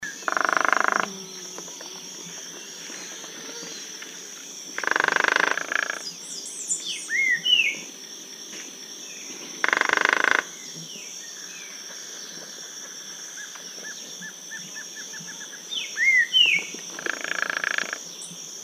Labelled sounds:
Scarlet-backed Woodpecker (Veniliornis callonotus)
- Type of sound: drumming
- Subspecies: major
- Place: Las Juntas, Cajamarca, Peru
- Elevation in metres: 650
- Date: 2010-01-06 07:10